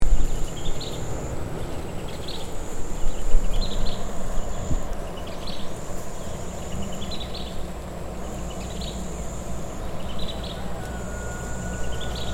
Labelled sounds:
Mouse-colored Tyrannulet (Phaeomyias murina)
- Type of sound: song
- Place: Santa Fé de Antioquia, Antioquia, Colombia
- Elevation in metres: 650
- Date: 2017-06-27 07:00